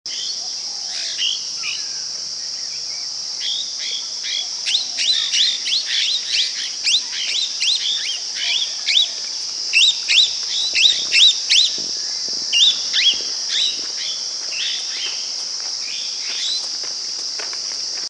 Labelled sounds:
Grey-headed Parakeet (Psittacula finschii)
- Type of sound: call
- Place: Pakokku, Magway Region, Myanmar
- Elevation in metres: 440
- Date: 2018-04-06 08:00
- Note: ID only confirmed by comparison to other recordings on XC